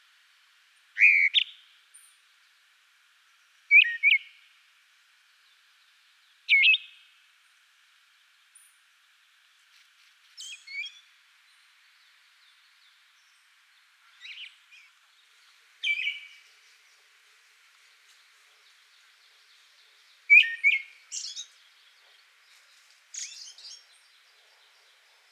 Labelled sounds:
Eyebrowed Thrush (Turdus obscurus)
- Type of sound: song
- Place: Road to Teplie Ozera, Irkutsk Oblast, Russian Federation
- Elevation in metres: 480
- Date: 2019-06-19 14:00